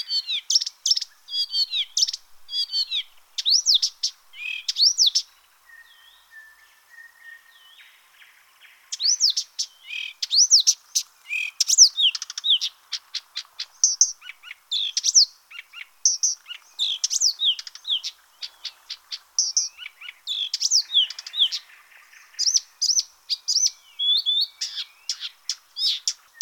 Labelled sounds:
Blyth's Reed Warbler (Acrocephalus dumetorum)